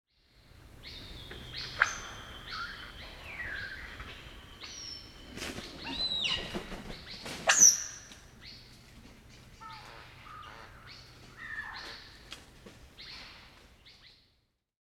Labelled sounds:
Superb Lyrebird (Menura novaehollandiae)
- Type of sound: alarm call
- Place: Enfield State Forest, New South Wales, Australia
- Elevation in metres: 1100
- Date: 2020-06-25 16:30